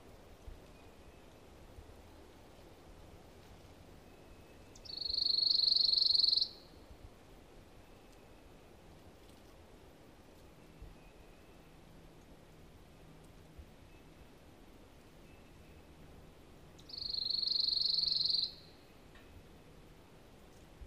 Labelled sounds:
Pine Warbler (Setophaga pinus)